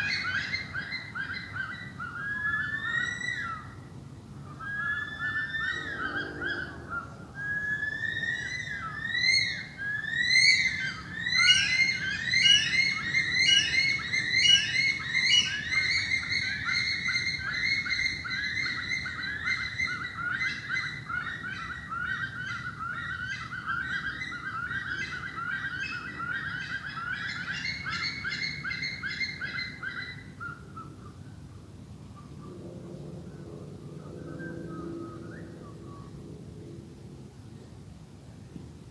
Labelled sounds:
Bush Stone-curlew (Burhinus grallarius)